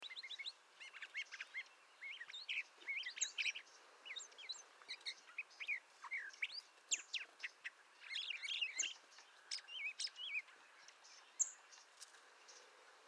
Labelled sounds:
Curve-billed Thrasher (Toxostoma curvirostre)
- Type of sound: song
- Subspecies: celsum
- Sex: male
- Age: adult
- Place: Portal, Arizona, United States
- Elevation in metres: 1400
- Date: 2022-11-25 10:05
- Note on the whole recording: whisper song from an interior perch 2 m up inside scrub, then loud song from an exposed perch 3 m up on top of a yucca; interval shortened at 1:50 for song from presumably the same bird, medium to loud song, from interior perch in mesquites, 10:21 hours